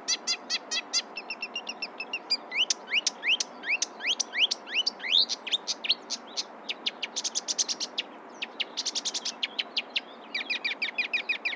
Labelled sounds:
Marsh Warbler (Acrocephalus palustris)
- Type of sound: song